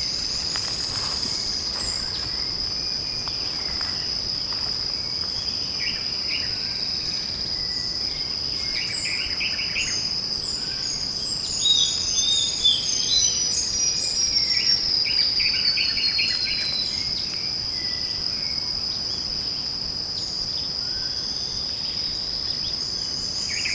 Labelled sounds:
Blue Manakin (Chiroxiphia caudata)
- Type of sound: song